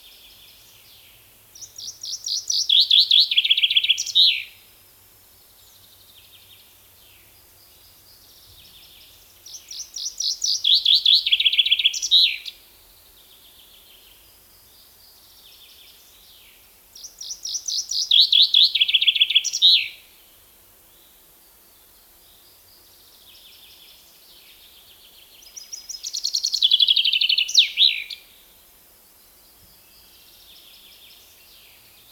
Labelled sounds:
Common Chaffinch (Fringilla coelebs)
- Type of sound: song